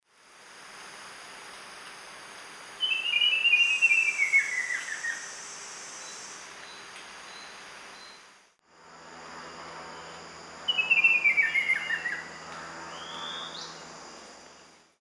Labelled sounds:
Black-sided Robin (Poecilodryas hypoleuca)
- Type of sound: song
- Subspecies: hermani
- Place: Upper Nena River, West Sepik Province, Papua New Guinea
- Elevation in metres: 450
- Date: 2009-10-13 07:45